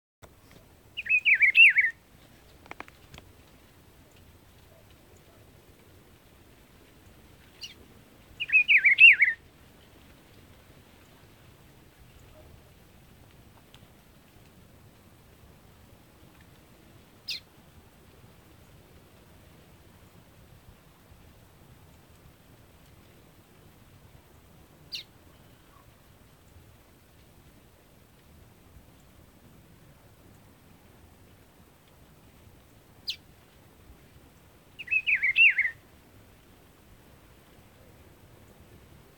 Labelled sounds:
Rufous-browed Peppershrike (Cyclarhis gujanensis)
- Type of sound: song
- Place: Riacho do Olho Dagua Mago-Pão de Açúcar-Alagoas-Brasil, Brazil
- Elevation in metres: 500
- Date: 2012-04-15 09:40
- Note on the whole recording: cantava a uns 4 metros de mim